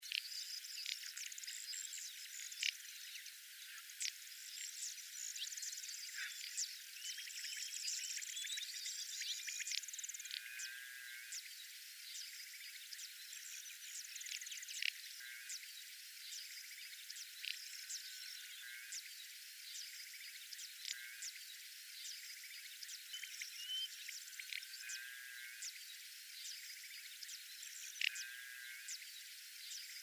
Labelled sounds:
Little Bustard (Tetrax tetrax)
- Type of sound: song
- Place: Elvas, Portugal
- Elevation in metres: 250
- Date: 2012-04-26 10:00